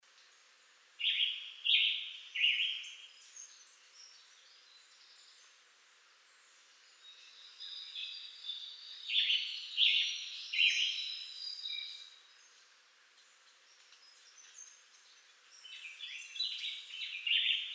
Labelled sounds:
Flame-colored Tanager (Piranga bidentata)
- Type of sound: song
- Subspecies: sanguinolenta
- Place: Campamento El Triunfo, Chiapas, Mexico
- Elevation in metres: 2000
- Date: 2015-03-25 09:20